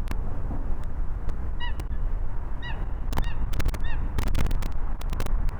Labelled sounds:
Eurasian Coot (Fulica atra)
- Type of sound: nocturnal flight call
- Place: Fléron, Liège, Wallonie, Belgium
- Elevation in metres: 200
- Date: 2022-02-27 01:36